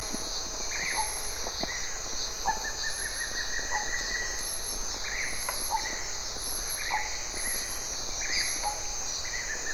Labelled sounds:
Marail Guan (Penelope marail)
- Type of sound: call
- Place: Lower Rio Caura area, Bolivar, Venezuela
- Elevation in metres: 50
- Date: 1997-03-25 05:15
- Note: ID certainty 80%. (Archiv. tape 57 side A track 30 seq. A)